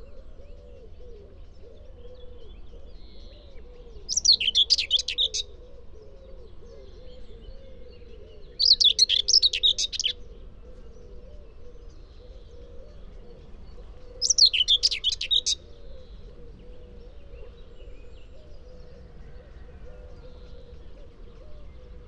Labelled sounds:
Common Whitethroat (Curruca communis)
- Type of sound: song